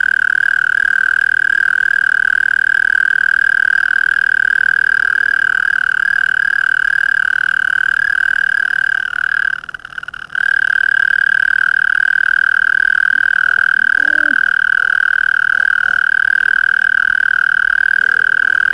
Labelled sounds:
European mole cricket (Gryllotalpa gryllotalpa)
- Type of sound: calling song